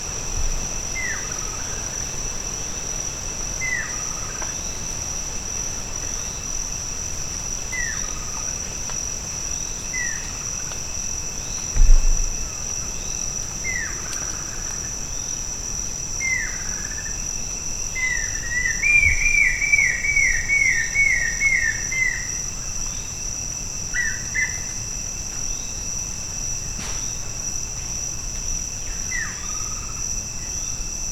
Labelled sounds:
White-fronted Nunbird (Monasa morphoeus)
- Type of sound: song